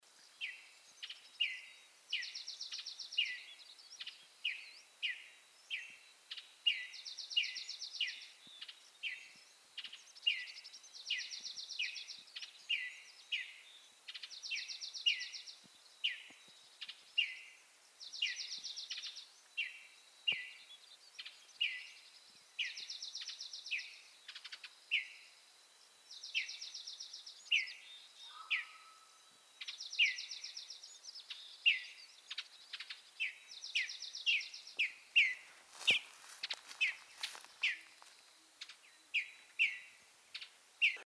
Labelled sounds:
Western Bluebird (Sialia mexicana)
- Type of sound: call, dawn song
- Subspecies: anabelae
- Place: La Corona Arriba, Sierra San Pedro Martir, Baja California, Mexico
- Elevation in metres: 2400
- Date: 2006-05-11 05:20